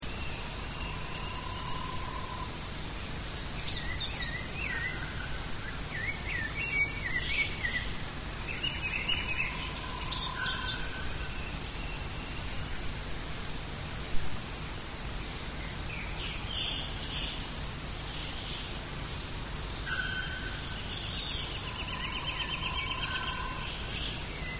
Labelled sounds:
White-breasted Tapaculo (Eleoscytalopus indigoticus)
- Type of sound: song
- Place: Parque Estadual Intervales, SP, Brazil
- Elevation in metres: 830
- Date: 2005-12-10 8:30
- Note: in the background